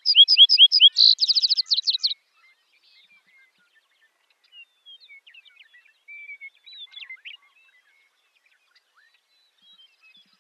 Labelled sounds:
Vesper Sparrow (Pooecetes gramineus)
- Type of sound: song